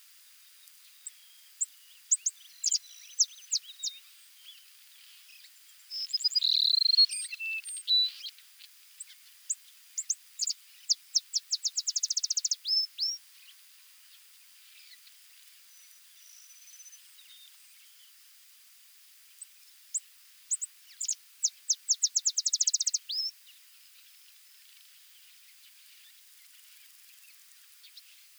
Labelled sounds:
Cassin's Sparrow (Peucaea cassinii)
- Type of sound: song